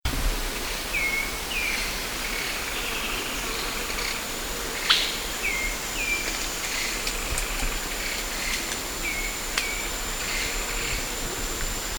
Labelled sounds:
Eastern Woodhaunter (Automolus subulatus)
- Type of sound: call
- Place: Serranía Sadiri, Madidi NP, La Paz, Bolivia
- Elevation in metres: 900
- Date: 2019-10-10 10:39